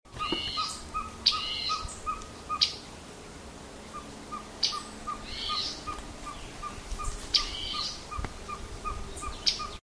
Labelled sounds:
Scarlet Tanager (Piranga olivacea)
- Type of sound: call
- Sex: male
- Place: La Venta, Honduras
- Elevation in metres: 850
- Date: 2019-04-18 09:30